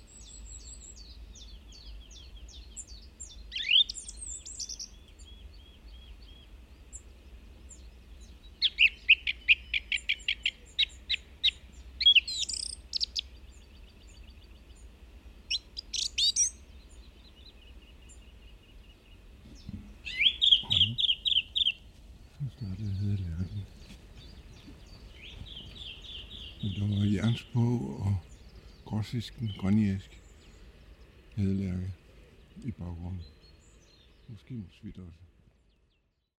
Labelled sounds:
Song Thrush (Turdus philomelos)
- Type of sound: song